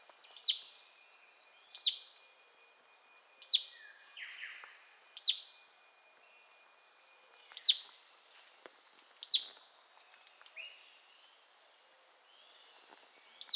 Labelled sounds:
Black-throated Antbird (Myrmophylax atrothorax)
- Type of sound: call, song
- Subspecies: melanura
- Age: adult
- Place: below Sadiri Lodge, Bolivia
- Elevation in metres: 500
- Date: 2023-11-05 07:24
- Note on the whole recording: interval shortened at 1:51, 2:17, 3:53 4:28, calls at start, then song after 0:40, song more distant as the recording progresses, going from A to C